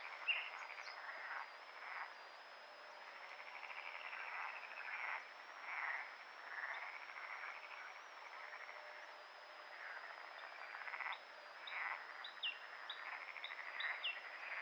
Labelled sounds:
Bluethroat (Luscinia svecica)
- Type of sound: song